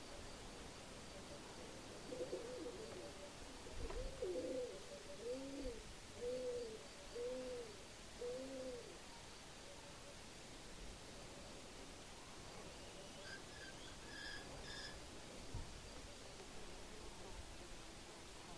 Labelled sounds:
Common Kestrel (Falco tinnunculus)
- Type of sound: call